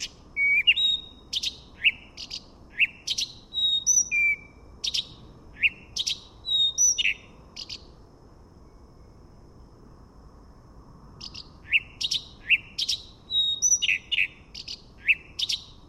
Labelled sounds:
Blyth's Reed Warbler (Acrocephalus dumetorum)
- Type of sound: song